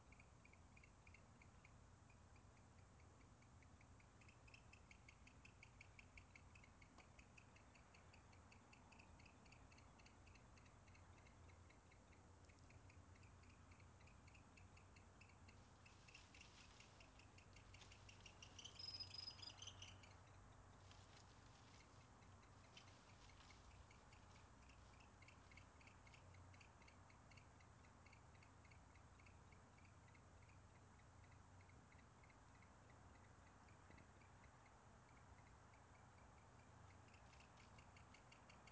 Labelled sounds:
American Barn Owl (Tyto furcata)
- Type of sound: call
- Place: San Ramon, Contra Costa County, California, United States
- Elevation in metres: 200
- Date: 2017-03-12 19:40
- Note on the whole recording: Three adult birds seen in their long-term roost tree (palm tree). One bird flew out silently at dusk, presumably to forage. Two birds seemed to be scuffling in the tree canopy, with much thrashing about and vocalizing. After about a minute, both birds flew out, with one bird vocalizing. The silent bird perched briefly in a nearby redwood, then flew away. The vocalizing bird flew circles over the yard and then flew away. Recorded with my Android phone